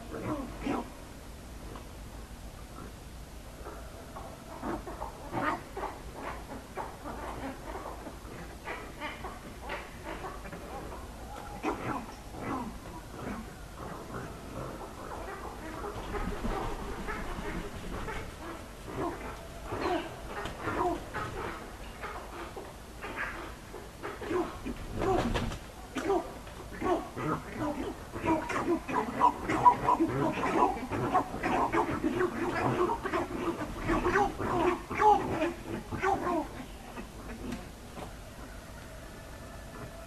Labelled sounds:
Northern Bald Ibis (Geronticus eremita)
- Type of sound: call